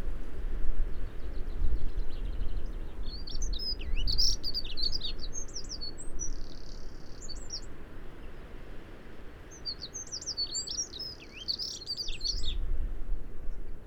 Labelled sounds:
Dunnock (Prunella modularis)
- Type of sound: song